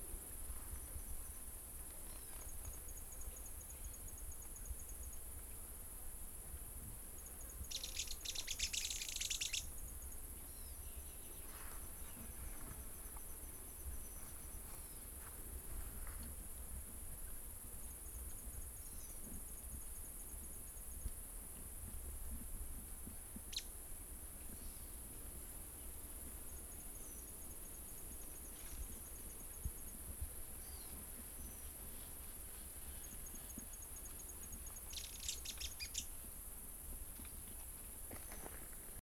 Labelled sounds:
Minas Gerais Tyrannulet (Phylloscartes roquettei)
- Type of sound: song